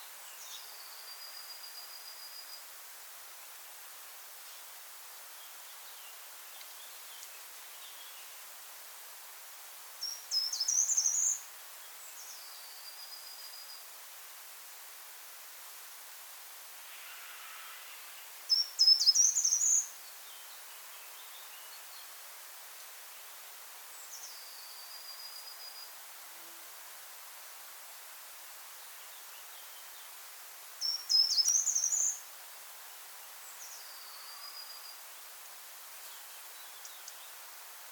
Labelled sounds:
Short-toed Treecreeper (Certhia brachydactyla)
- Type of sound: song